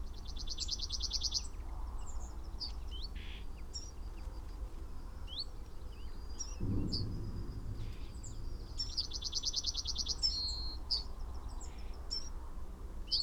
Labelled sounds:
Common Chiffchaff (Phylloscopus collybita)